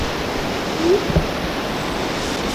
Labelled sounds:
Red-eared Fruit Dove (Ptilinopus fischeri)
- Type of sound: song
- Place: Lore Lindu (Anaso Trail: mid levels), Sulawesi, Indonesia
- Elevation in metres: 2100
- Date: 1997-08-09